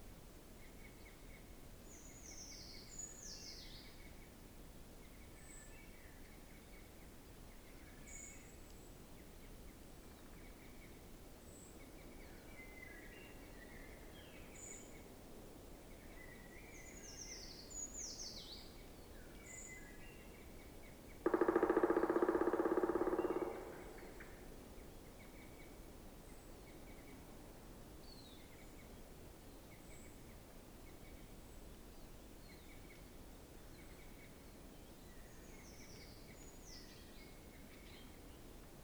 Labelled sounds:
Black Woodpecker (Dryocopus martius)